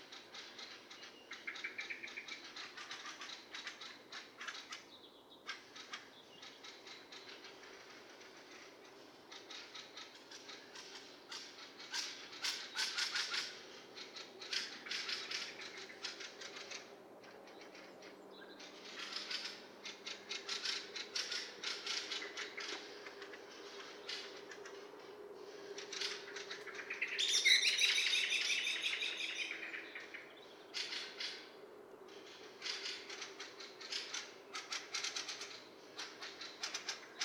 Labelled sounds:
Fieldfare (Turdus pilaris)
- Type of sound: alarm call